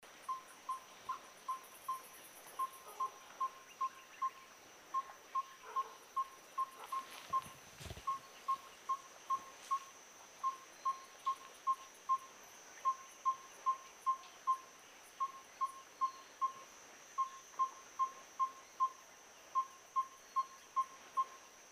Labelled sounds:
Yellow-rumped Tinkerbird (Pogoniulus bilineatus)
- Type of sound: call
- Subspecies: leucolaimus
- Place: Lagoon Ressort, Busoke Peninsula, East Mengo District, Uganda
- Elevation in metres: 1135
- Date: 2010-06-16 16:19